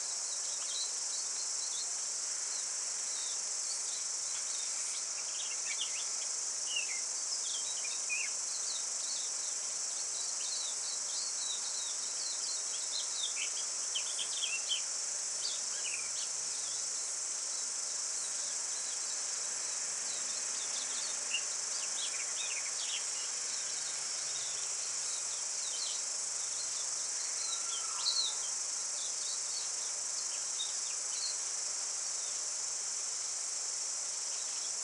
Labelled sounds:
Silvereye (Zosterops lateralis)
- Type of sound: call, song
- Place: Wellington, Wellington City, Wellington, New Zealand
- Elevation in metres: 50
- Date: 2015-03-09 09:30